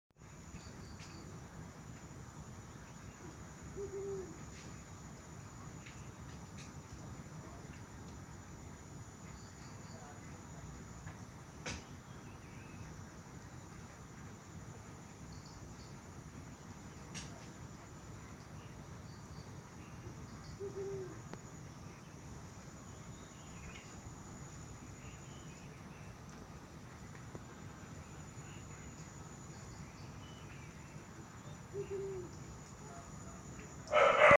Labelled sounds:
Brown Wood Owl (Strix leptogrammica)
- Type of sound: call
- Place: Bardez (near Penha de França), North Goa, Goa, India
- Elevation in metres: 40
- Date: 2018-10-01 18:10
- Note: Two individuals seen in the area after sunset. One individual seen roosting all day in the same area as of the recording a week ago. Bird was heard calling every 15-20 seconds for a long time on most evenings in September usually between 18:00 - 18:30 hrs